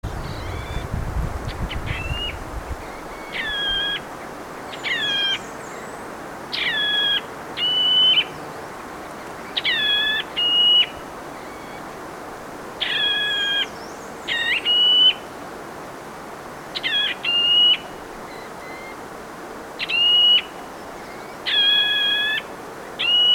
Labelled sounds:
Siberian Nuthatch (Sitta arctica)
- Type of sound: begging call, call
- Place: Momskiy Natsional'nyy Ulus, Sakha Republic, Russian Federation
- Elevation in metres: 420
- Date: 2021-06-18 09:30